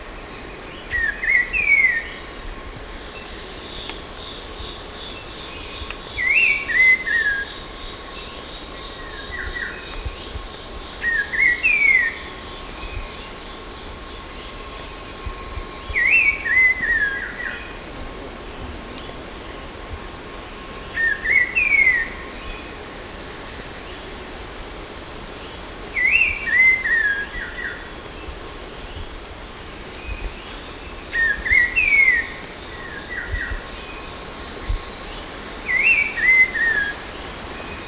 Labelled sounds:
Slate-colored Grosbeak (Saltator grossus)
- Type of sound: song
- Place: Noel Kempff Mercado National Park, Lago Caiman, Bolivia
- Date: 2002-12-13 05:24